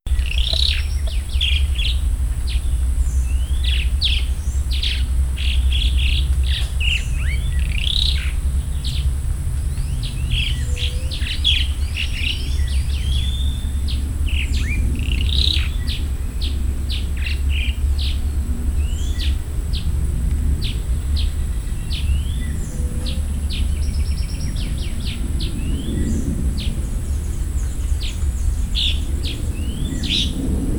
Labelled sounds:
Grey-breasted Martin (Progne chalybea)
- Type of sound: song
- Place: Finca Bayano (La Jagua Marsh), Panama
- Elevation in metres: 0
- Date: 2017-06-12 11:52
- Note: Martin was perched on a snag, singing. Recording was normalized to -3dB